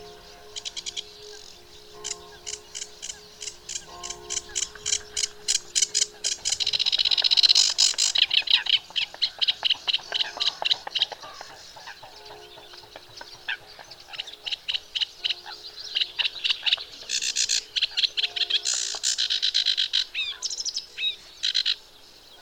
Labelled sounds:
Sedge Warbler (Acrocephalus schoenobaenus)
- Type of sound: song
- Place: Marais du Cotentin et du Bessin - Territoire Natural Regional Park (near Saint-Côme-du-Mont), Manche, Normandie, France
- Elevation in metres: 0
- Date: 2019-04-28 07:00